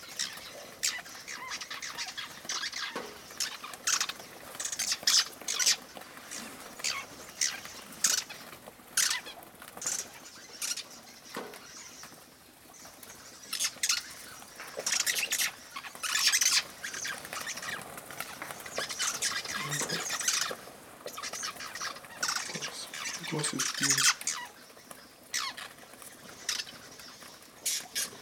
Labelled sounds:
Bornean Swiftlet (Collocalia dodgei)
- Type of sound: Call
- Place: Crocker Range, Sabah, Malaysia
- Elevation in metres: 1660
- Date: 2019-02-24 00:20
- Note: Nesting colony